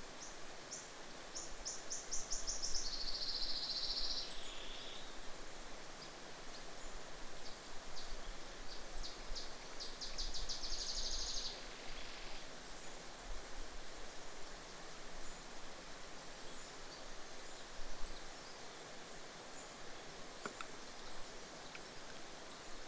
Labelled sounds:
Knysna Warbler (Bradypterus sylvaticus)
- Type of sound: song